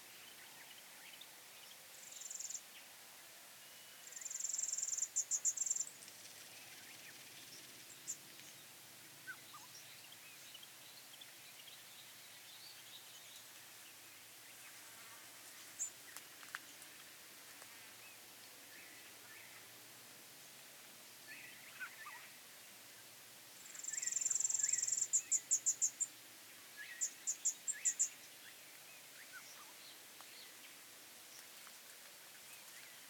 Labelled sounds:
Fire-fronted Bishop (Euplectes diadematus)
- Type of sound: song